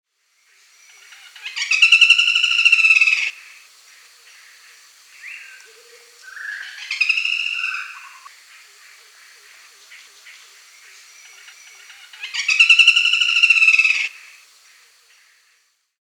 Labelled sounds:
Black-rumped Flameback (Dinopium benghalense)
- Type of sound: call
- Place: Ratnaloka, Sri Lanka
- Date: 2002-12-27